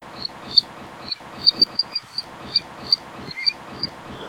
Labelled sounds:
Little Stint (Calidris minuta)
- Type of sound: call
- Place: Vadso, Vadsø, Finnmark, Norway
- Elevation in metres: 30
- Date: 2012-06-05 07:00